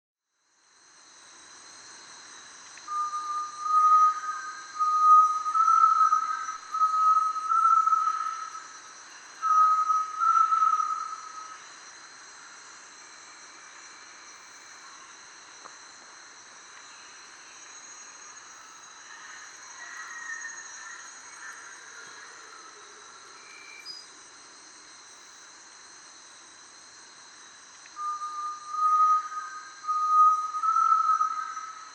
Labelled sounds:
Great Tinamou (Tinamus major)
- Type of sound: song
- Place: Pipeline road, Panama
- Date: 2015-02-21 17:30